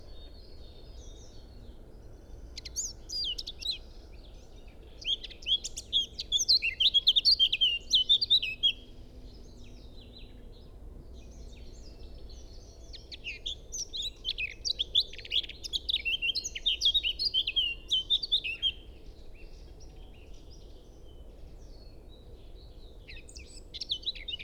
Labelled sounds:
Eurasian Blackcap (Sylvia atricapilla)
- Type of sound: song
- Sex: male
- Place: Ryedale District (near West Heslerton), North Yorkshire, England, United Kingdom
- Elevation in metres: 170
- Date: 2015-04-21 07:21